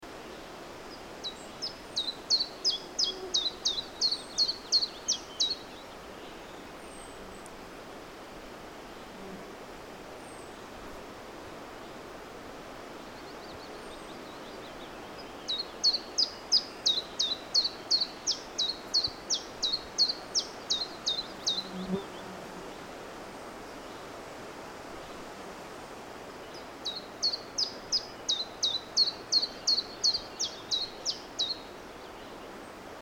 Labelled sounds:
Common Chiffchaff (Phylloscopus collybita)
- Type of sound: song
- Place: Billuddens NR, Uppland, Sweden
- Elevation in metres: 5
- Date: 2010-06-30 10:00